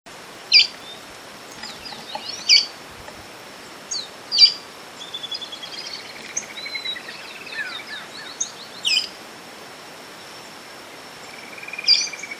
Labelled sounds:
Sooty-fronted Spinetail (Synallaxis frontalis)
- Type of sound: alarm call
- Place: Porto Franco, Maranhão Ecopousada Brasil, Brazil
- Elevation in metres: 280
- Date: 2018-07-16 8:22